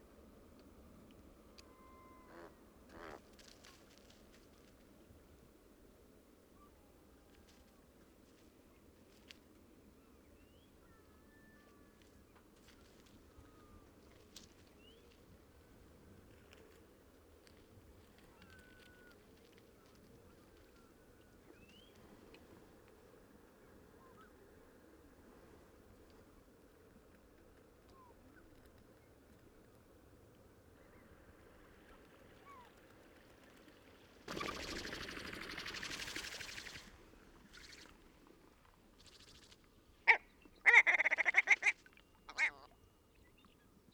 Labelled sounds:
Willow Ptarmigan (Lagopus lagopus)